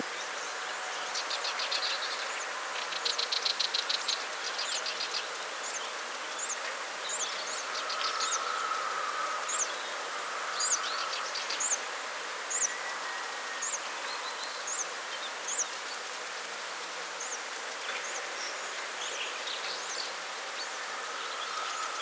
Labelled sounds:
Hawfinch (Coccothraustes coccothraustes)
- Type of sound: nocturnal flight call
- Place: Solsonès (near Solsona), Lleida, Catalunya, Spain
- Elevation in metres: 700
- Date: 2020-11-05 07:00
- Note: Recorded using Sennheiser me 64 set up for NOCMIG night recording. Suburban habitat with groves and some fields